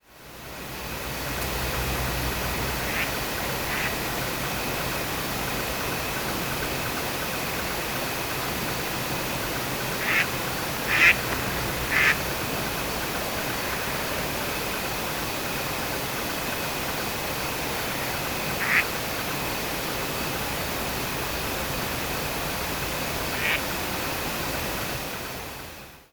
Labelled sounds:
Mallard (Anas platyrhynchos)
- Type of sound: nocturnal flight call
- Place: Marjal dels Moros (Sagunt), Valencia, Comunidad Valenciana, Spain
- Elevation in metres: 0
- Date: 2020-06-10 21:38
- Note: Entorno de campos abandonados en el perímetro del marjal